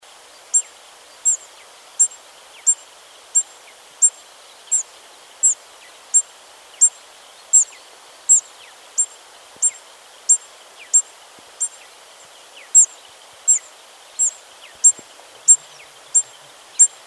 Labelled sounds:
Masked Mountain Tanager (Tephrophilus wetmorei)
- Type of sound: dawn song
- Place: Parque Nacional Podocarpus, sector Cajanuma, Loja, Ecuador
- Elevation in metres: 3100
- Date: 2001-09-25 06:30